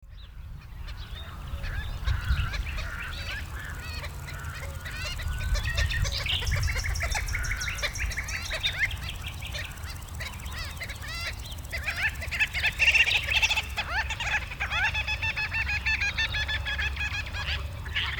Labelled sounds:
Gull-billed Tern (Gelochelidon nilotica)
- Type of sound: call
- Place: Arles, Bouches-du-Rhone, Provence-Alpes-Côte d'Azur, France
- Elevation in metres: 0
- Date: 1995-05-03